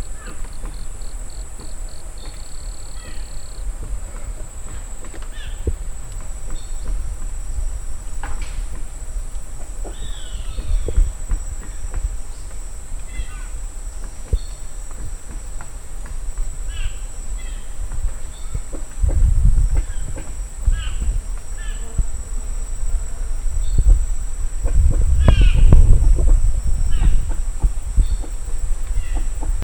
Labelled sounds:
Black-chested Jay (Cyanocorax affinis)
- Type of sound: song